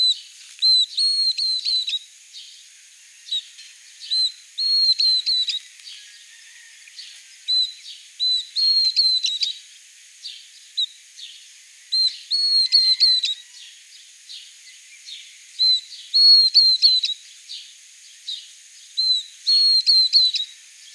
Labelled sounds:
Northern Beardless Tyrannulet (Camptostoma imberbe)
- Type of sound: song
- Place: Topolobampo, Ahome, Sinaloa, Mexico
- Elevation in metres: 40
- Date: 2020-06-26 06:00